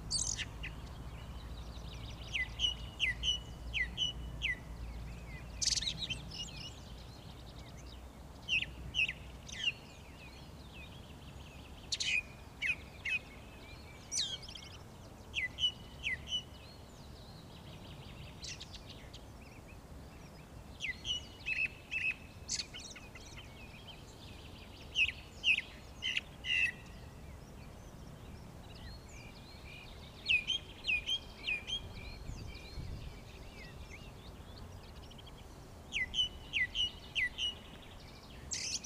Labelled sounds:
Ring Ouzel (Turdus torquatus)
- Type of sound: song